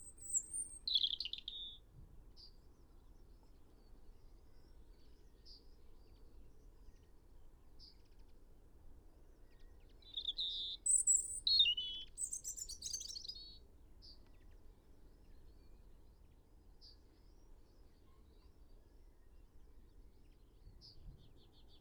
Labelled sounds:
European Robin (Erithacus rubecula)
- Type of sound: song
- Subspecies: melophilus
- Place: Ryedale District (near West Lutton), North Yorkshire, England, United Kingdom
- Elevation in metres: 90
- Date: 2018-04-06 05:53